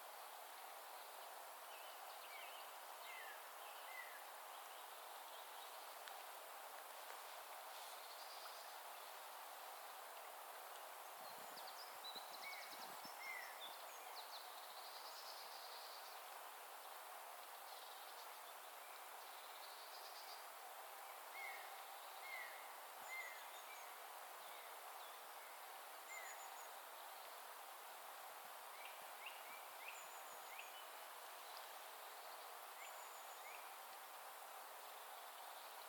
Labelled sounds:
Eurasian Jay (Garrulus glandarius)